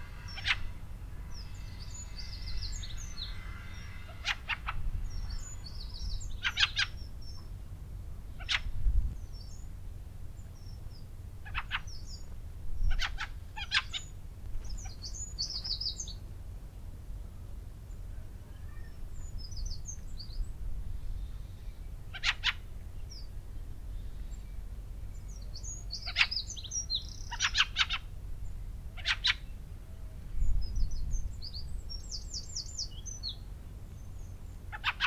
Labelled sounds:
Fieldfare (Turdus pilaris)